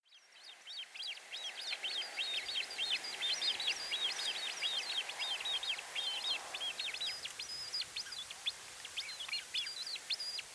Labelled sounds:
Great Crested Grebe (Podiceps cristatus)
- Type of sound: begging call
- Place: Lago di Gerosa, AP, Italy
- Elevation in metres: 700
- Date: 2017-08-08 16:30
- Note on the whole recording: An adult with two chicks begging for food